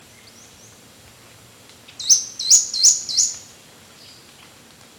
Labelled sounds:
Plain Xenops (Xenops minutus)
- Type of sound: song
- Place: Itapoá - Volta Velha, Santa Catarina, Brazil
- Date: 2004-08-09 09:45
- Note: ID certainty 100%. (Archiv. tape 333 side B track 27 seq. A)